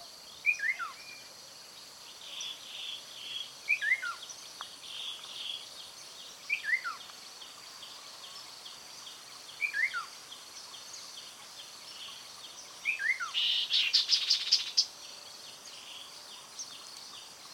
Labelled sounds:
Chestnut-capped Babbler (Timalia pileata)